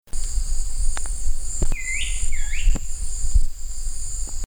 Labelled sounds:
Blue-backed Manakin (Chiroxiphia pareola)
- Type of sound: call
- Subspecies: napensis
- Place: Yuturi Lodge, Orellana, Ecuador
- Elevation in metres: 200
- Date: 2003-12-02 13:00
- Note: Call from female